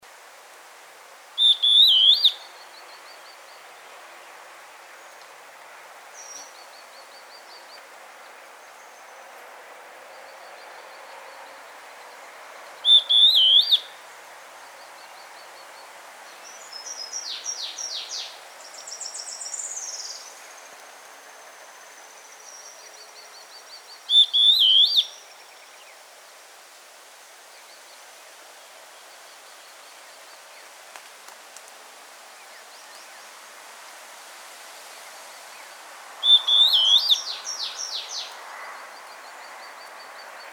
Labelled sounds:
Stripe-backed Antbird (Myrmorchilus strigilatus)
- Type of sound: song
- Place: Near Jaguaquara, Bahia, Brazil
- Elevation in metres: 750
- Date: 2013-01-25 11:00
- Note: Natural song from a male (unseen at time of recording) singing from about 1m up in dense deciduous woodland with ground bromeliads